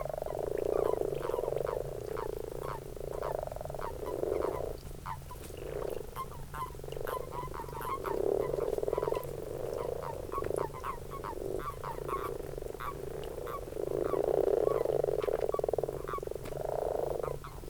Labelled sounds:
Common Frog (Rana temporaria)
- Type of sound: advertisement call